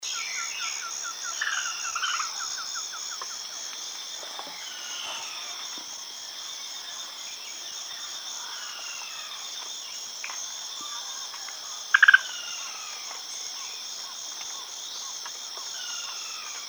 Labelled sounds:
Rusty-fronted Tody-Flycatcher (Poecilotriccus latirostris)
- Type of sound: call, song
- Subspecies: latirostris
- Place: Reserva Extrativista Alto Juruá. Foz do Breu, Brazil
- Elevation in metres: 250
- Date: 1999-09-14 07:00
- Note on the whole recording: Low bushy vegetation between river and airstrip